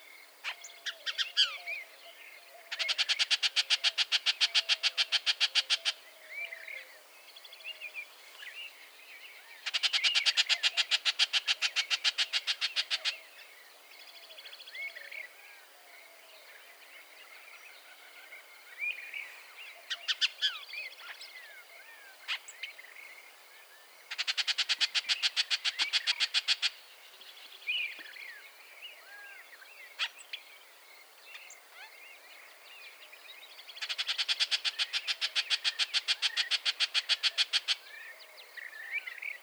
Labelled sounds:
Bullock's Oriole (Icterus bullockii)